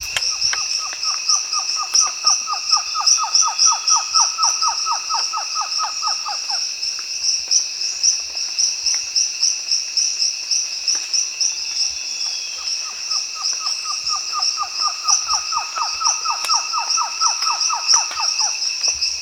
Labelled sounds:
Blue-crowned Trogon (Trogon curucui)
- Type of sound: song
- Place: Posada Amazonas, Tambopata, Madre de Dios, Peru
- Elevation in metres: 220
- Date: 2015-01-03 09:00
- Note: Filtering: high/low pass + noise removal